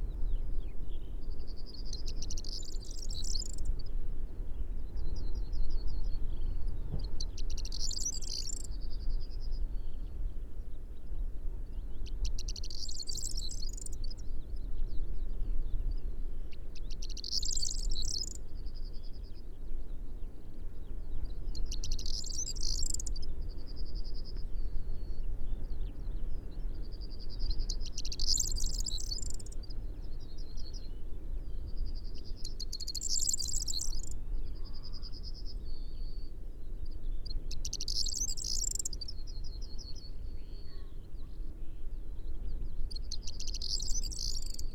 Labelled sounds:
Corn Bunting (Emberiza calandra)
- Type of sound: song